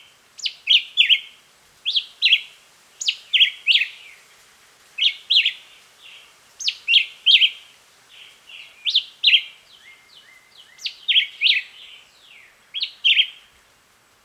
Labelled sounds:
Black-whiskered Vireo (Vireo altiloquus)
- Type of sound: song